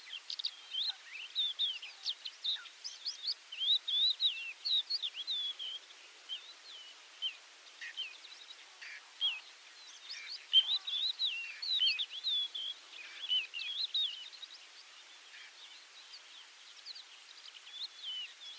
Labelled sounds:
Crested Lark (Galerida cristata)